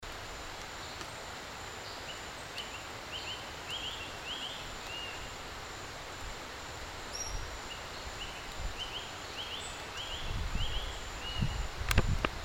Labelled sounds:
Bright-rumped Attila (Attila spadiceus)
- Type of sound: song
- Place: Río Santiago Nature Resort, Masica, Atlántida, Honduras
- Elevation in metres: 160
- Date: 2015-10-21 15:00